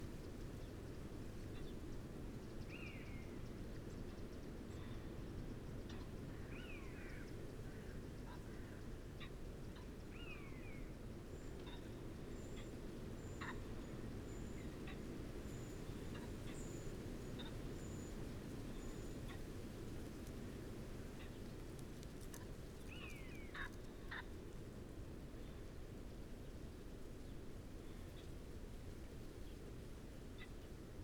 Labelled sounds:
Common Buzzard (Buteo buteo)
- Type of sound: call, flight call
- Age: adult
- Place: Ryedale district (near West Lutton), North Yorkshire, England, United Kingdom
- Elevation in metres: 100
- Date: 2020-11-22 08:26
- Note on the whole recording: Buzzard call ... dpa 4060s in parabolic to MixPre3 ... not edited .... background noise